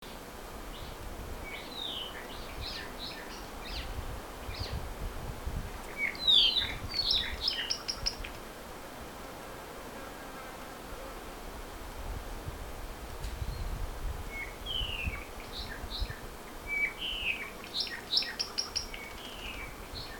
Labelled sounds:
Apapane (Himatione sanguinea)
- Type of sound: call, song
- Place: Koke'e area, Kaua'i, Hawaii, United States
- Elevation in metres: 1200
- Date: 2010-06-10 10:00